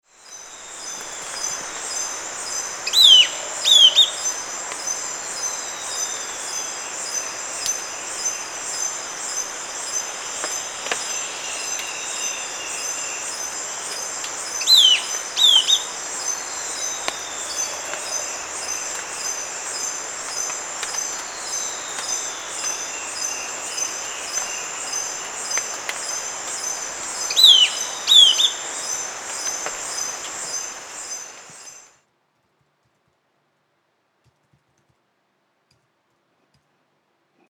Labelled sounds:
Ringed Antpipit (Corythopis torquatus)
- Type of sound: song
- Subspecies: anthoides
- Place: French Guiana Roura, Cacao, French Guiana
- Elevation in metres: 30
- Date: 2010-07-07